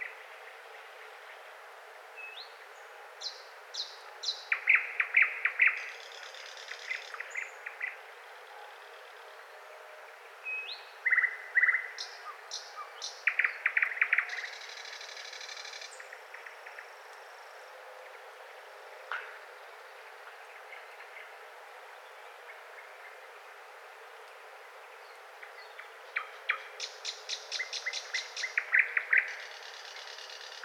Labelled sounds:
Thrush Nightingale (Luscinia luscinia)
- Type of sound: song